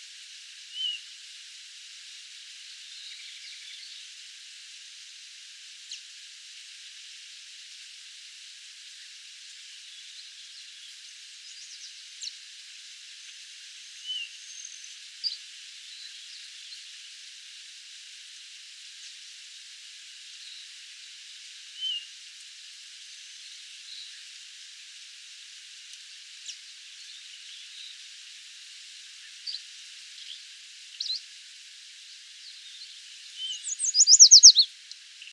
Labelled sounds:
American Dusky Flycatcher (Empidonax oberholseri)
- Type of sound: song